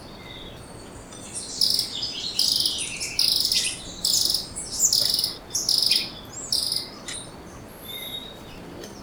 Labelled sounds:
Common Tody-Flycatcher (Todirostrum cinereum)
- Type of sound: song
- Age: adult
- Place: São Sebastião, Praia da Juréia São Paulo-SP Brasil, Brazil
- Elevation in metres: 10
- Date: 2022-09-26 7:37
- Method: in the hand